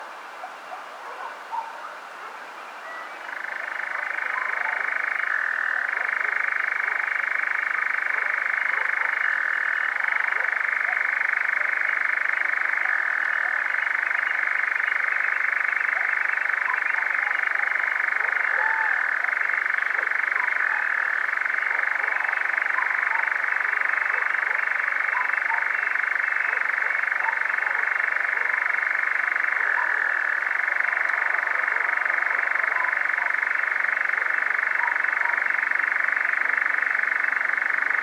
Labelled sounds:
European Nightjar (Caprimulgus europaeus)
- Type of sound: song
- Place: Sa Cabaneta, Illes Balears, Spain
- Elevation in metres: 90
- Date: 2017-05-08 21:30
- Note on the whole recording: High&Low-pass filtered, one click removed near end. Bird was about 3m up in garrigue habitat at dusk. Original 96k, 24-bit WAV file available on request from recorder